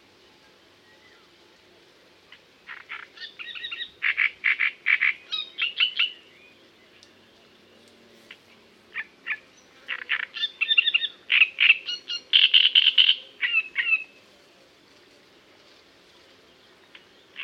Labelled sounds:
Great Reed Warbler (Acrocephalus arundinaceus)
- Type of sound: song